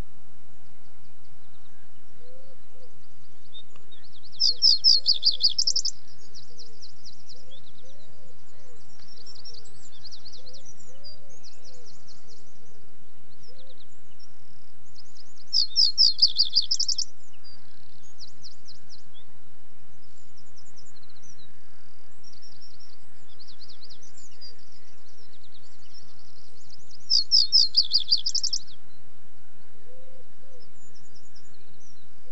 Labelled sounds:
Common Reed Bunting (Emberiza schoeniclus)
- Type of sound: song